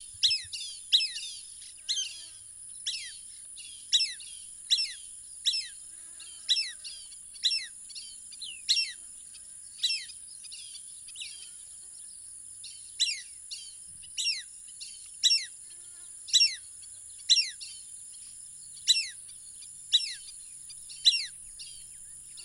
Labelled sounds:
Black-bellied Whistling Duck (Dendrocygna autumnalis)
- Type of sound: alarm call
- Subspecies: fulgens
- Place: Privanzas Los Mochis Ahome, Sinaloa, Mexico
- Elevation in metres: 10
- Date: 2019-08-03 08:00
- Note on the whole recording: wildtronics mono amplified TAscam DR05 chicks around and adult alarming